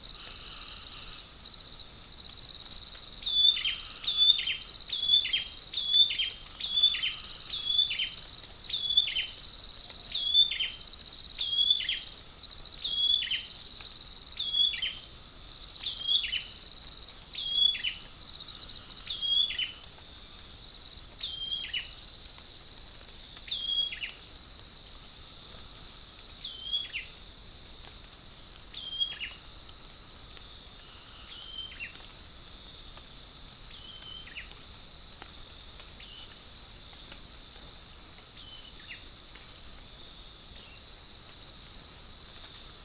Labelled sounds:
Ashy Tailorbird (Orthotomus ruficeps)
- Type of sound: song
- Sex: male
- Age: adult
- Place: EFFORTS project, Oil palm plots, Sumatra, Jambi, Indonesia
- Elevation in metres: 80
- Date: 2017-09-06 06:30
- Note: Male heard within a tree plating area (island) within an oil palm plantation.Recorded by Kevin Darras during EFFORTS project, indentified by Novia Rahmawaty, Id checked by Andres Angulo. Recording distance was 15 meters